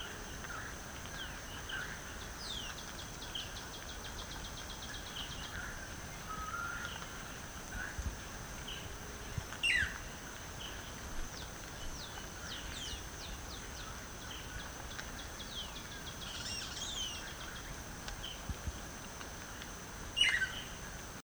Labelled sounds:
Ivory-billed Woodcreeper (Xiphorhynchus flavigaster)